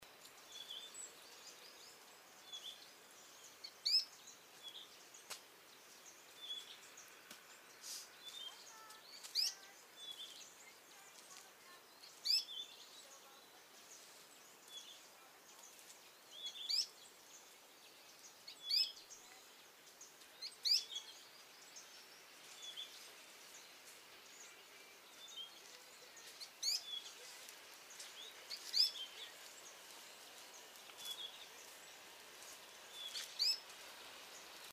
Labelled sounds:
Azara's Spinetail (Synallaxis azarae)
- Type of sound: song
- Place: Santuario Historico Machu Picchu, Urubamba, Cuzco, Peru
- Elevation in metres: 2300
- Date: 2013-08-03 06:35
- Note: Matorral escaleras de acceso a Machu pichu